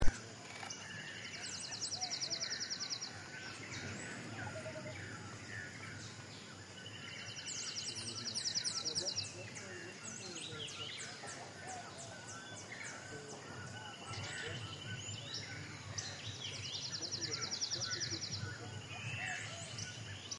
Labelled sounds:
Tooth-billed Wren (Odontorchilus cinereus)
- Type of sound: song
- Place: Cristalino Jungle Lodge, MT, Brazil
- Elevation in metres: 260
- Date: 2011-09-25 06:53
- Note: Trilly songs from a bird perched in the canopy, recorded from atop the old 50m tower, in terra firme forest